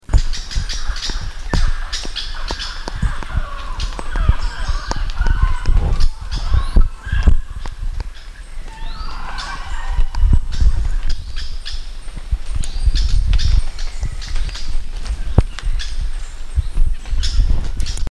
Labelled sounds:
Red-crowned Ant Tanager (Habia rubica)
- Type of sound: call
- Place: Pantiacolla Lodge, Manu, Madre de Dios, Peru
- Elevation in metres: 350
- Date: 2003-09-11